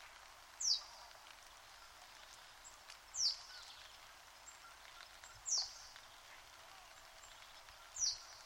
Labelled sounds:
Common Reed Bunting (Emberiza schoeniclus)
- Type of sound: call
- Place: Straumsbukta SNI, Norway
- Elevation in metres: 10
- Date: 2013-09-22 09:00
- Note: ZOOM H6 Telinga LS11 Stereo PIP handheld